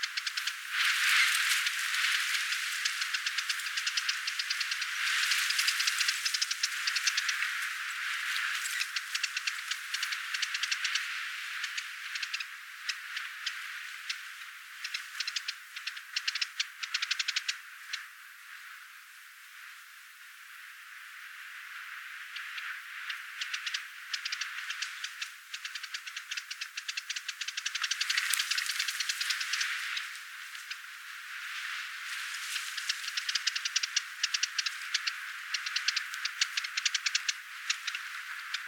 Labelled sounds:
Sardinian Warbler (Curruca melanocephala)
- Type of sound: alarm call